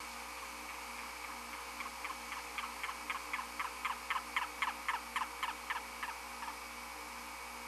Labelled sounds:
Yellow-billed Cuckoo (Coccyzus americanus)
- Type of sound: flight call
- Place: 1113 Wilcox Ct, Frederick, MD, United States
- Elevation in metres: 120
- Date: 2018-05-23 00:41
- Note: Nocturnal Flight Call station